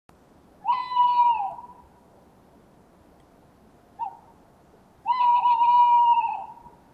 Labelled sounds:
Tawny Owl (Strix aluco)
- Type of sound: song
- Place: Dahme-Spreewald (Tiergarten, Königs Wusterhausen), Brandenburg, Germany
- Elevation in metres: 60
- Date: 2016-02-13 06:15